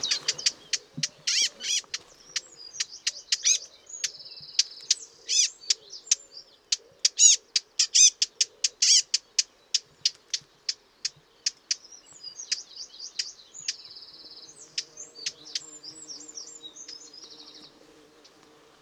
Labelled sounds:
Eurasian Blackcap (Sylvia atricapilla)
- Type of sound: alarm call, call, "tak" and "djih"
- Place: Arrondissement de Quimper (near Plogoff), Finistere, Brittany, France
- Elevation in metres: 0
- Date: 2024-04-18 07:30